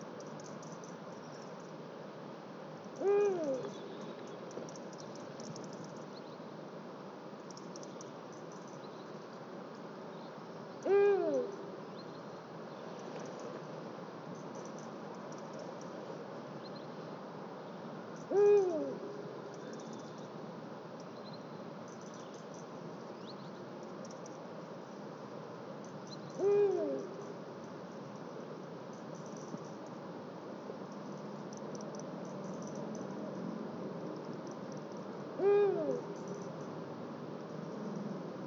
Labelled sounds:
Eurasian Eagle-Owl (Bubo bubo)
- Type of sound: song